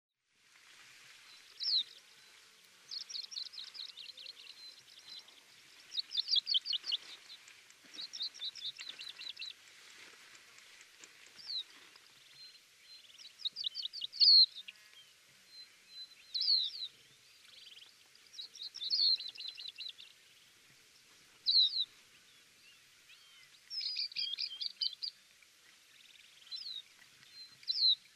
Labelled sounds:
Red-capped Lark (Calandrella cinerea)
- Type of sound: display flight
- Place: Creighton area, Kwazulu-Natal, South Africa
- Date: 2014-10-29 07:00